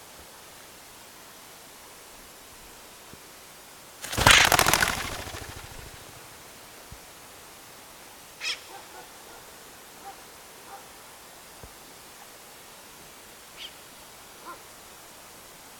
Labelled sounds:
Pin-tailed Snipe (Gallinago stenura)
- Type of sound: flight call
- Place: Khurkh Bird Ringing Station, Binder, Khentii, Mongolia
- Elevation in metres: 1100
- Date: 2022-09-10 21:00